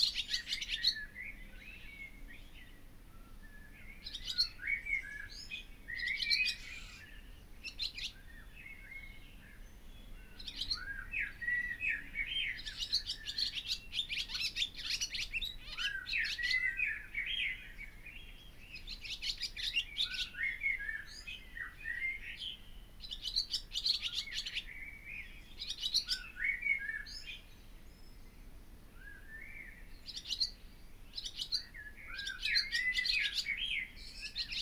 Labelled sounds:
Barn Swallow (Hirundo rustica)
- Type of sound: song
- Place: Ryedale District (near Helperthorpe), North Yorkshire, England, United Kingdom
- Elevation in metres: 80
- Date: 2017-06-16 03:50
- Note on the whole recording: Swallow song ... not filtered ... Olympus LS 14 integral mics ... background noise ... time edited from longer recording